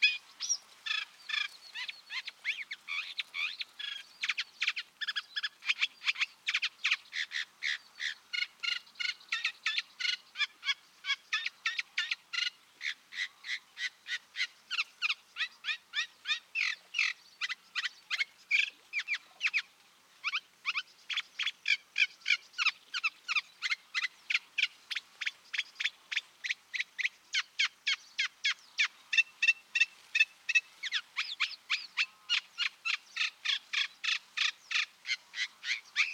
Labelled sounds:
Eurasian Reed Warbler (Acrocephalus scirpaceus)
- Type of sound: song